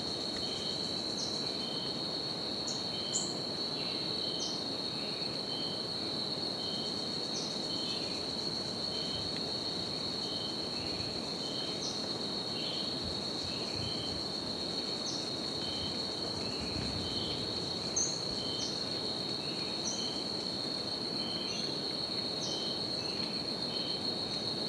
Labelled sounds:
Bronzy Inca (Coeligena coeligena)
- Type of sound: call